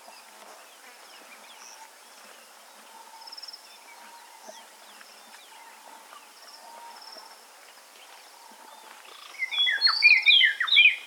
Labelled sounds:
White-browed Robin-Chat (Cossypha heuglini)
- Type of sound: song